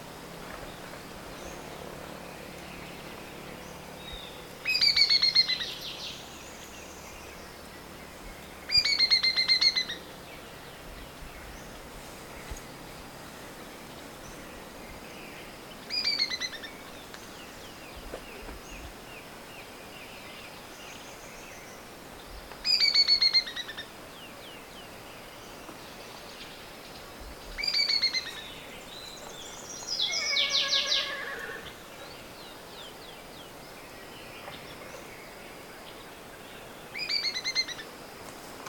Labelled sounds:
White-shouldered Fire-eye (Pyriglena leucoptera)